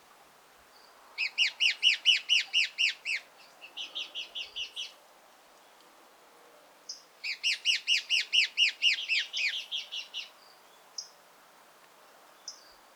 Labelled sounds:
Fuscous Flycatcher (Cnemotriccus fuscatus)
- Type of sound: song